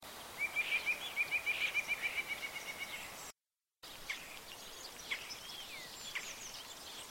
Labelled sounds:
Spotless Starling (Sturnus unicolor)
- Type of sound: imitation
- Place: Fontenebro, Collado Villalba, Madrid, Spain
- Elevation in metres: 980
- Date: 2009-04-02
- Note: Two samples of mimicry: Picus viridis and Corvus monedula